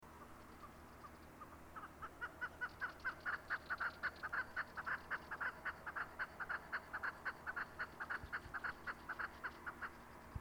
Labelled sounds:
Chukar Partridge (Alectoris chukar)
- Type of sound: song
- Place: Evretou Dam, Paphos, Cyprus
- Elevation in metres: 190
- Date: 2013-08-30 07:00